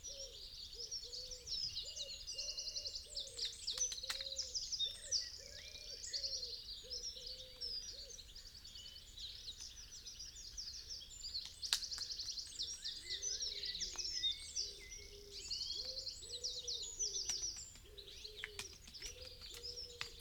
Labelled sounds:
Great Spotted Woodpecker (Dendrocopos major)